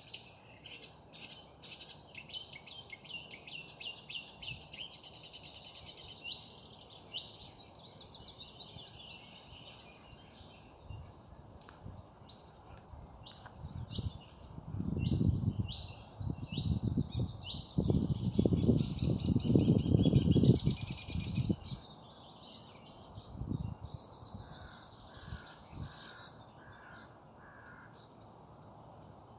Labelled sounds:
Marsh Warbler (Acrocephalus palustris)
- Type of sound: song